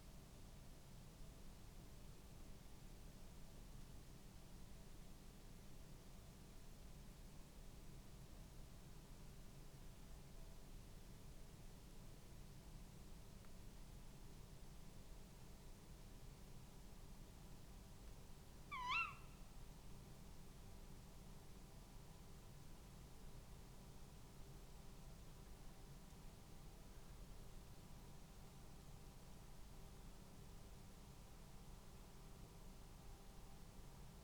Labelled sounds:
Tawny Owl (Strix aluco)